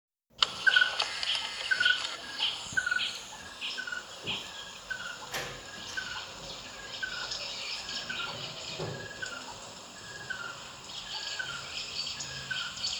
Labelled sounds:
Red-fronted Tinkerbird (Pogoniulus pusillus)
- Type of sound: song
- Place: Lewa wildlife conservancy, Meru County, Kenya
- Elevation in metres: 1700
- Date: 2020-09-10